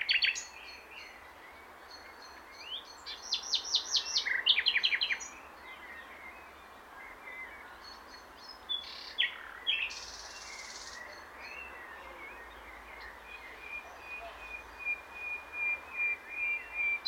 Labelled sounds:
Common Nightingale (Luscinia megarhynchos)
- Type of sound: song